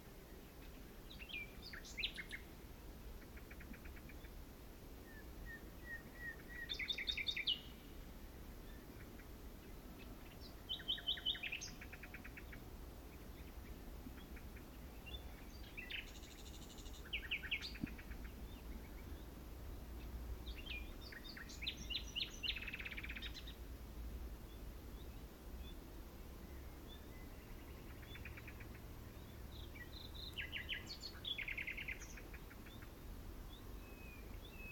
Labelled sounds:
Common Nightingale (Luscinia megarhynchos)
- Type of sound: song